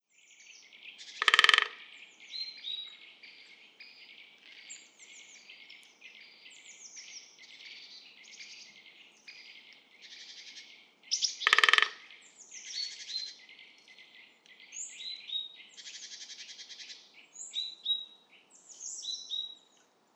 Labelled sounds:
Great Spotted Woodpecker (Dendrocopos major)
- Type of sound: drumming
- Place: Baggböle, Umeå, Västerbottens län, Sweden
- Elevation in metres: 10
- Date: 2022-01-31 09:00